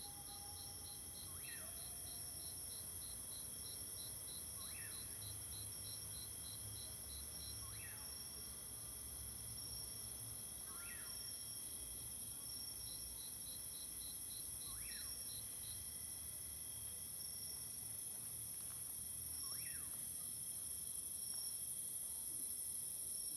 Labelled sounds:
Pauraque (Nyctidromus albicollis)
- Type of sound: song
- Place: Pereira, Pereira, Risaralda, Colombia
- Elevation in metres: 1400
- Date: 2020-06-06 21:12